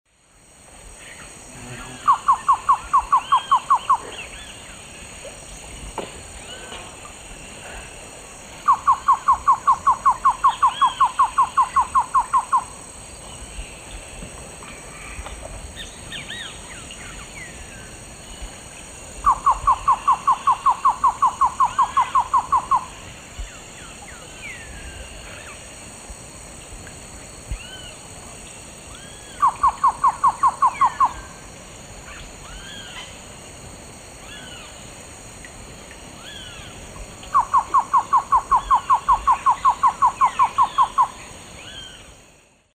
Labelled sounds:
Cocha Antshrike (Thamnophilus praecox)
- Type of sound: song
- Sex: male
- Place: Sucumbíos: Imuyacocha (Lagartococha), Ecuador
- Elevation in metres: 190